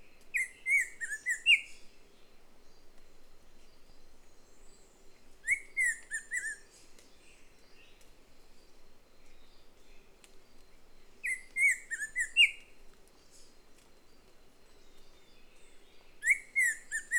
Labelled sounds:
Black-throated Grosbeak (Saltator fuliginosus)
- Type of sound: song